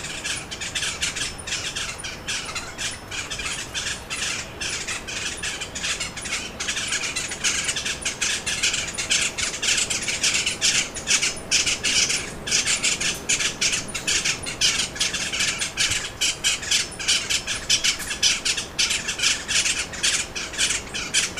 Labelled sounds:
Rufous Wren (Cinnycerthia unirufa)
- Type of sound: song